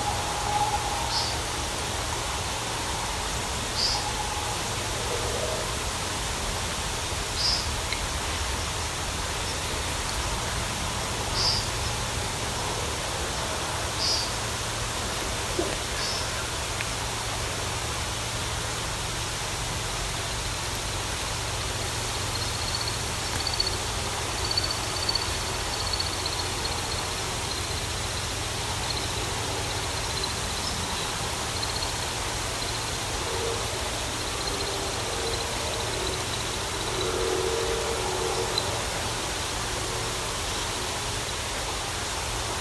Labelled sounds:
American Woodcock (Scolopax minor)